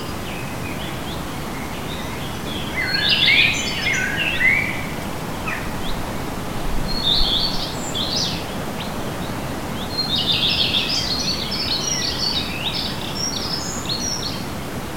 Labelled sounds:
Common Redstart (Phoenicurus phoenicurus)
- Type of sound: song